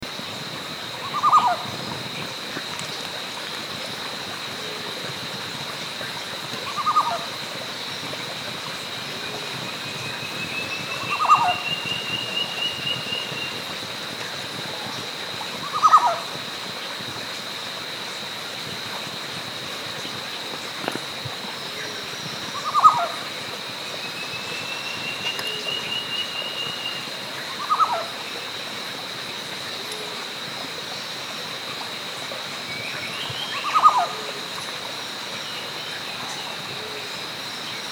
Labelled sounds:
Grey-collared Oriole (Oriolus forsteni)
- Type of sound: call
- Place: Seram: Trans Seram Highway, top of pass, Indonesia
- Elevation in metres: 1200
- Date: 2012-08-26 08:00